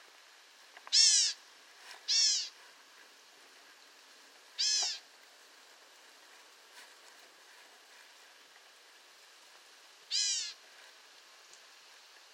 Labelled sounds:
Black-capped Gnatcatcher (Polioptila nigriceps)
- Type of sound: call